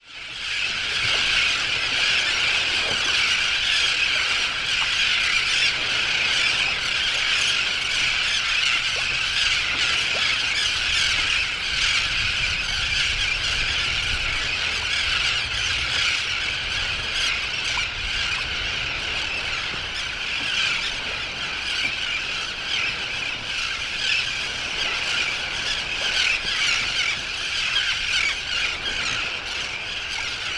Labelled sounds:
Lesser Crested Tern (Thalasseus bengalensis)
- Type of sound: call, flight call
- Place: Abu Dhabi, United Arab Emirates
- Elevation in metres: 0
- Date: 2019-05-03 09:30